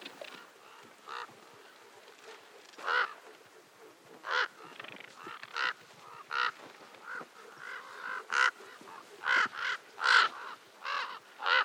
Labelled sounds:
Northern Raven (Corvus corax)
- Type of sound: call